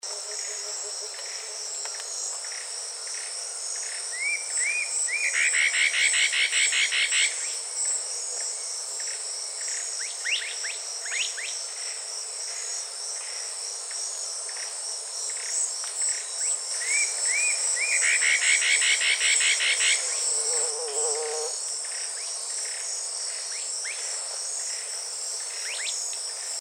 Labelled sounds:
Pearly Antshrike (Megastictus margaritatus)
- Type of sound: call, song
- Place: Tapauá, Amazonas, Brazil
- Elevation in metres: 70
- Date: 2012-08-22 12:00